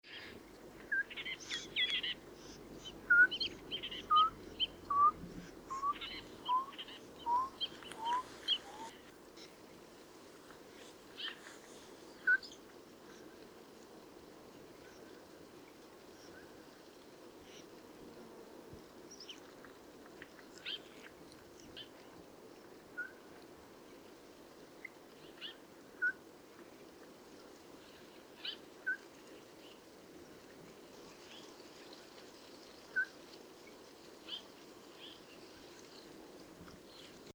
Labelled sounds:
Moustached Turca (Pteroptochos megapodius)
- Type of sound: song
- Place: PN Yerba Loca, Chile
- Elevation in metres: 2100
- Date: 2014-03-09 08:30